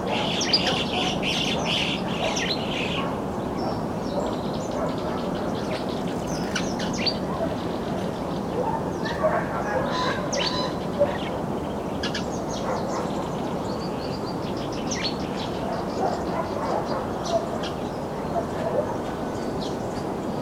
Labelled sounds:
Daurian Starling (Agropsar sturninus)